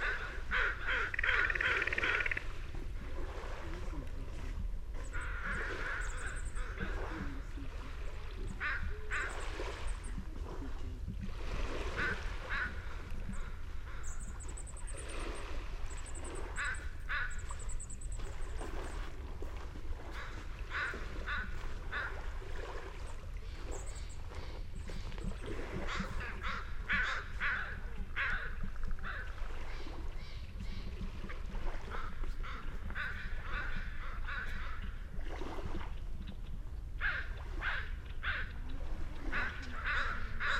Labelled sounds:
American Crow (Corvus brachyrhynchos)
- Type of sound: call